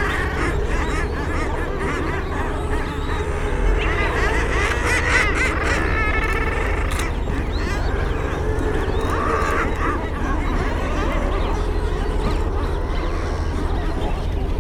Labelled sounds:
Common Murre (Uria aalge)